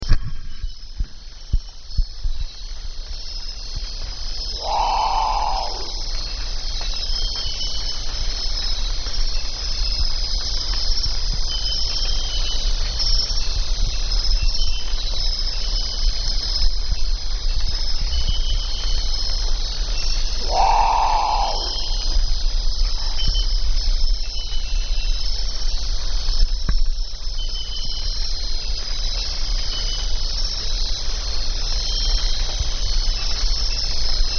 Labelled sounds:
Great Potoo (Nyctibius grandis)
- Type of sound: song
- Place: Villano River, Pastaza, Ecuador
- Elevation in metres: 230
- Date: 2008-05-24 06:48